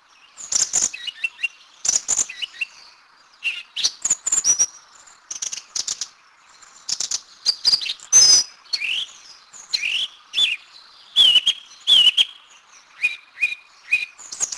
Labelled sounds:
Song Thrush (Turdus philomelos)
- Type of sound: song